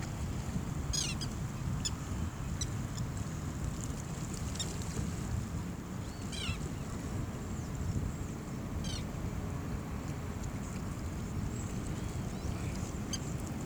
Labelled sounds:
South American Tern (Sterna hirundinacea)
- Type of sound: call
- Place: Botafogo, Rio de Janeiro, Brazil
- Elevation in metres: 0
- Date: 2016-10-23 12:00
- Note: Five birds fishing close to the shoreline